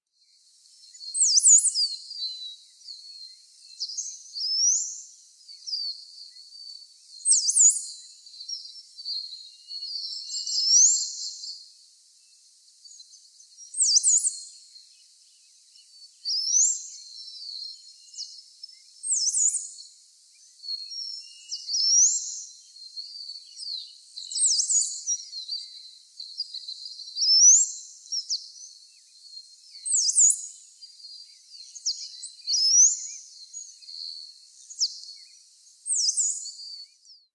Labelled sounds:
Grey-winged Inca Finch (Incaspiza ortizi)
- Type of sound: song
- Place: El Limon 2, Cajamarca, Peru
- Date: 2008-01-08 09:50
- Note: ID certainty 100%. (Archiv. tape 527 side A track 145 seq. B)